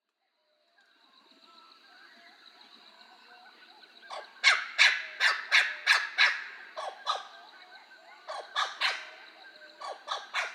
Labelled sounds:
Blue-winged Kookaburra (Dacelo leachii)
- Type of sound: song
- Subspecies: leachii
- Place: Artemis Station, Queensland, Australia
- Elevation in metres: 110
- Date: 2018-08-27 05:30
- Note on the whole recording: Pair singing at dawn